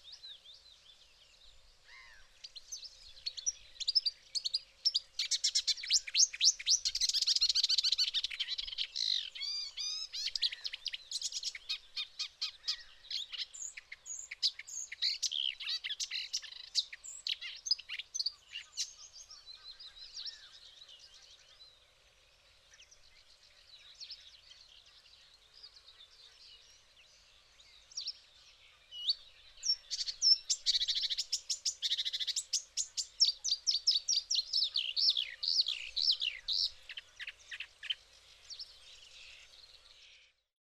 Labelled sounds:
Marsh Warbler (Acrocephalus palustris)
- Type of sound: song